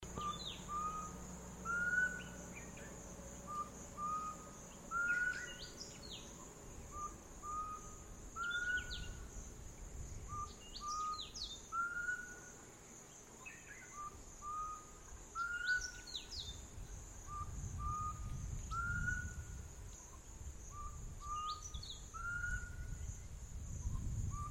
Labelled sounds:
Black Cuckoo (Cuculus clamosus)
- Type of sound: song
- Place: Xanadu Farm, Lusaka, Zambia
- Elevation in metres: 1300
- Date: 2013-01-04 13:30
- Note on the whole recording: Same individual Black Cuckoo as in XC120186 & XC120187. But now away from the White-browed Robin Chat's territory. With Yellow-fronted Canary singing in the background